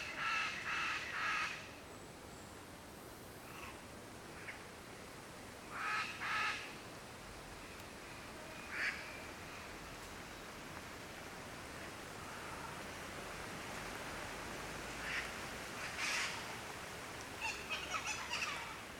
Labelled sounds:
Chestnut-fronted Macaw (Ara severus)